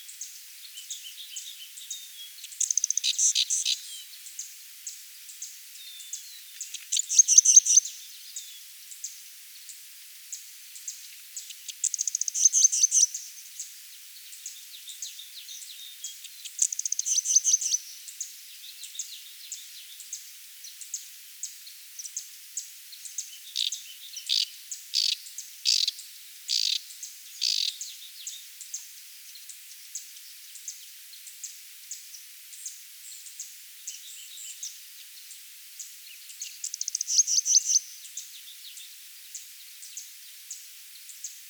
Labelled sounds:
Grass Wren (Cistothorus platensis)
- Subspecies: tinnulus
- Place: Tepenahuac Milpa Alta, Mexico
- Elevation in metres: 2600
- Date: 2020-09-16 07:30
- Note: mic parabólico MA1Len 13" en tascam DR-40X